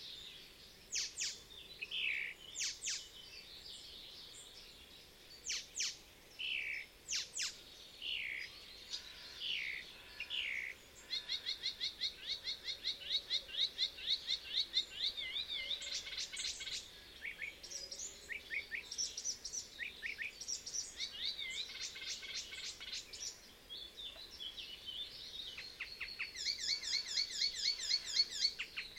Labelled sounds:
Icterine Warbler (Hippolais icterina)
- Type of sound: song